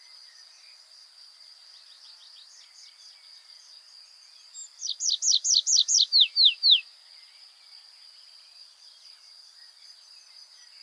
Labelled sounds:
Tree Pipit (Anthus trivialis)